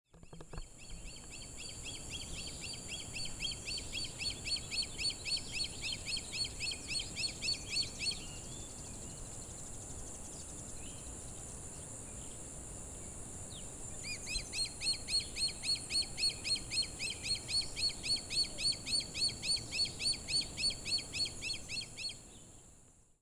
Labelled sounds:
Common Black Hawk (Buteogallus anthracinus)
- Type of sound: call
- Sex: male
- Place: Puerto Viejo de Talamanca, Limón, Costa Rica
- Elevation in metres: 40
- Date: 2017-10-24 08:00
- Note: An adult bird flying. Reduced environmental noise